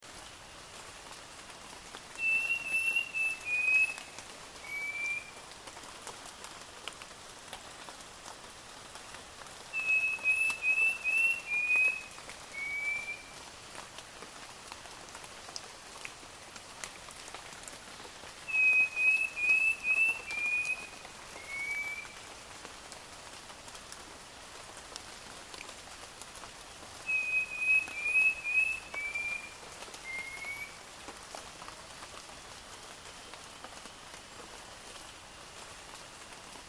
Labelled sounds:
Flutist Wren (Microcerculus ustulatus)
- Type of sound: song
- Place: La Escalera, Sierra de Lema, Bolívar, Venezuela
- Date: 2008-08-14